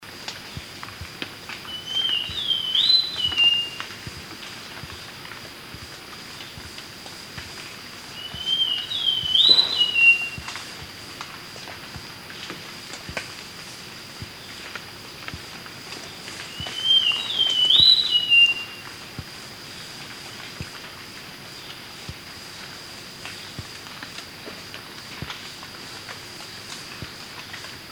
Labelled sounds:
Foothill Schiffornis (Schiffornis aenea)
- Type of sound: song
- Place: Morona-Santiago: w-slope Cord. de Cutucú, Ecuador
- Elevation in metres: 1400
- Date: 2002-08-15 17:17